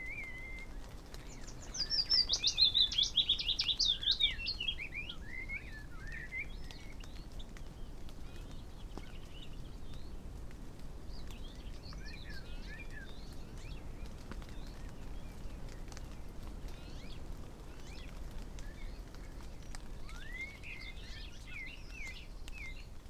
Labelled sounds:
Willow Warbler (Phylloscopus trochilus)
- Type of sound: song
- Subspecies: trochilus
- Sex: male
- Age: adult
- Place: Ryedale District, (near Helperthorpe), North Yorkshire, England, United Kingdom
- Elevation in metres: 80
- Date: 2020-06-14 06:22
- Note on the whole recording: Willow warbler 1 song ... xlr SASS to Zoom H5 ... not filtered ... background noise ... taken from extended recording ... foggy morning moisture dripping from trees